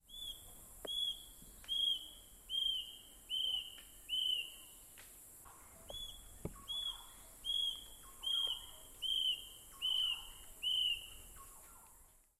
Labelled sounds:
Brush Cuckoo (Cacomantis variolosus)
- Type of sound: call
- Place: Road to Rossun village, Papua New Guinea
- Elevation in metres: 70
- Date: 2017-08-14 10:00
- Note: Single bird perched on dead tree in garden; calling regularly. Interval between calls shortened. Seen